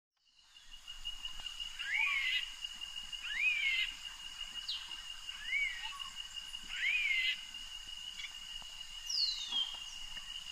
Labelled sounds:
Slender-billed Greenbul (Stelgidillas gracilirostris)